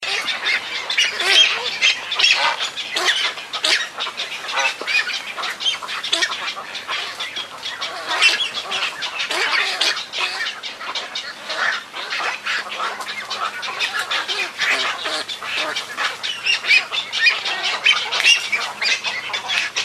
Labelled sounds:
Western Cattle Egret (Bubulcus ibis)
- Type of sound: call
- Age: juvenile
- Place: Pont-Saint-Martin, Loire-Atlantique, Pays de la Loire, France
- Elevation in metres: 10
- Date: 2019-05-31 16:00